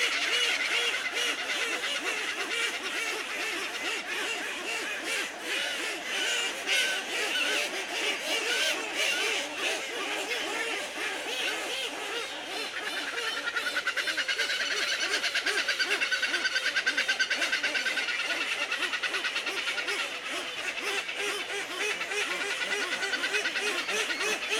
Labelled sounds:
Westland Petrel (Procellaria westlandica)